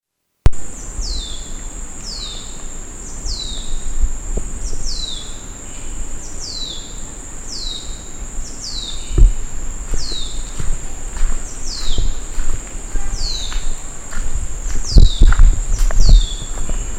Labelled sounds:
White-throated Shrike-Tanager (Lanio leucothorax)
- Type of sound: song
- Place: Amigos de Osa, Piro, Peninsula de Osa, Puntarenas, Costa Rica
- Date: 2009-07-18